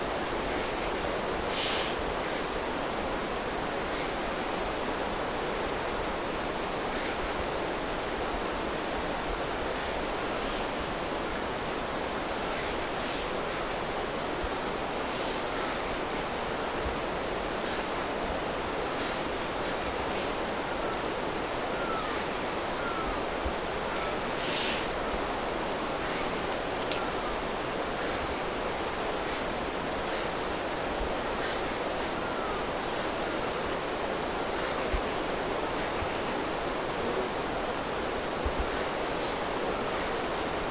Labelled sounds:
Chestnut-bellied Rock Thrush (Monticola rufiventris)
- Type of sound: call